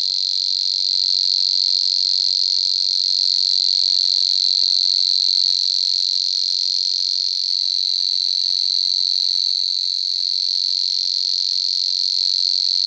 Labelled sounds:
Savi's Warbler (Locustella luscinioides)